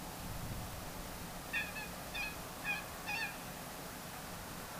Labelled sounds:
Eurasian Coot (Fulica atra)
- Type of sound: call, flight call, nocturnal flight call
- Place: Rochefort, Charente-Maritime, Nouvelle-Aquitaine, France
- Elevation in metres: 10
- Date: 2024-04-16 03:30